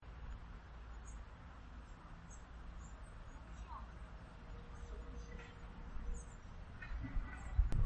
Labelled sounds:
Spotted Flycatcher (Muscicapa striata)
- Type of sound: call, song
- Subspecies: striata
- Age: adult
- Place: Gmina Kęty (near Kęty), Powiat oświęcimski, Małopolskie, Poland
- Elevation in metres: 280
- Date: 2021-05-10 12:00
- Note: Noise reduction using Audacity